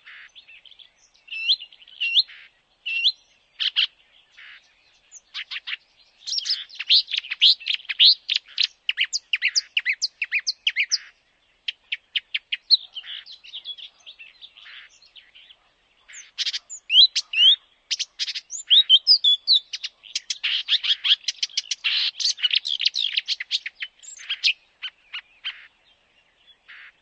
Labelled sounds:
Marsh Warbler (Acrocephalus palustris)